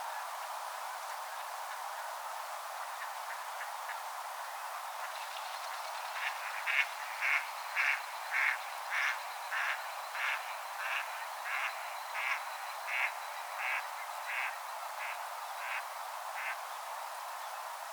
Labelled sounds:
Mallard (Anas platyrhynchos)
- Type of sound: call
- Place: Smith Bybee Wetlands, North Portland, Multnomah County, Oregon, United States
- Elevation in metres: 0
- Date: 2020-11-11 14:58